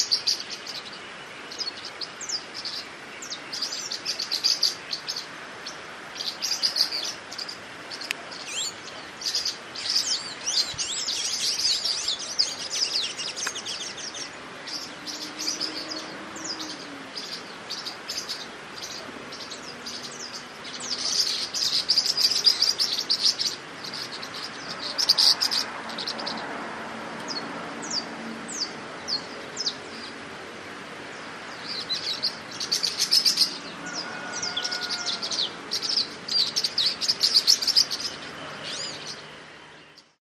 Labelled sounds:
Pacific Parrotlet (Forpus coelestis)
- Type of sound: song